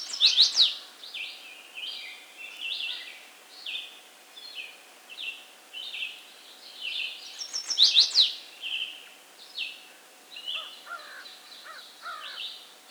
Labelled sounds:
Chestnut-sided Warbler (Setophaga pensylvanica)
- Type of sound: song